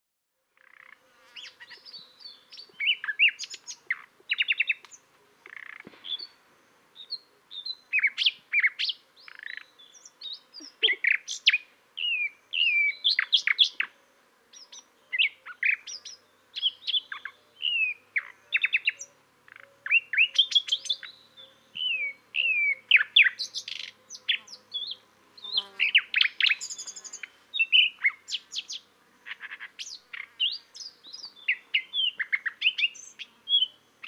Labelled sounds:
Thrush Nightingale (Luscinia luscinia)
- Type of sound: song
- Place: Sof Omar, Ethiopia
- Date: 2015-12-11 15:00
- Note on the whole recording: Based on almost continuous song, rather this species than Common Nightingale, although the latter is more likely here this time of the year